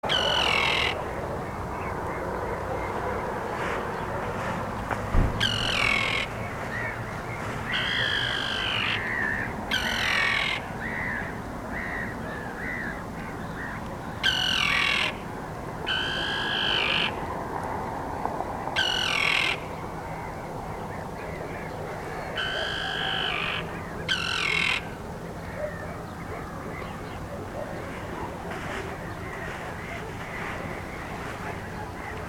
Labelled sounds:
Common Tern (Sterna hirundo)
- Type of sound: alarm call
- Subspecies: longipennis
- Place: Yakutsk, Gorod Yakutsk, Respublika Sakha (Yakutiya), Russian Federation
- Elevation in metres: 90
- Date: 2021-06-03 04:30